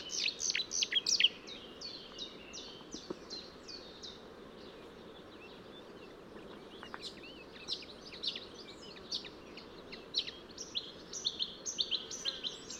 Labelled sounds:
Marsh Warbler (Acrocephalus palustris)
- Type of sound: song